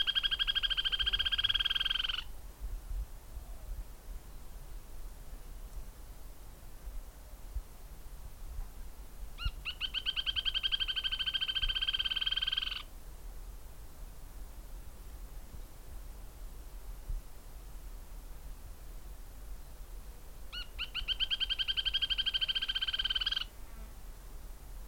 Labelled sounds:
Cinereous-breasted Spinetail (Synallaxis hypospodia)
- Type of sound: song